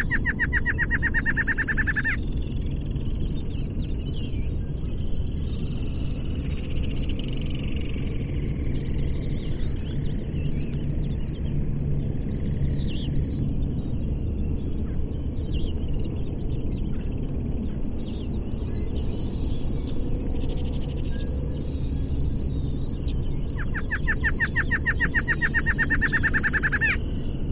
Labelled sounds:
Barred Antshrike (Thamnophilus doliatus)
- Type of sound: song